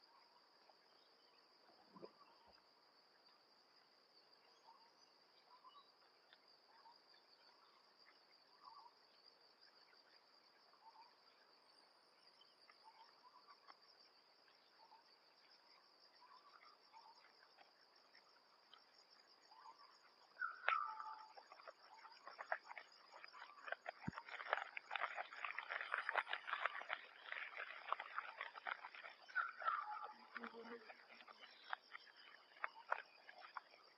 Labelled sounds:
Black Cuckoo-Dove (Turacoena modesta)
- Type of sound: song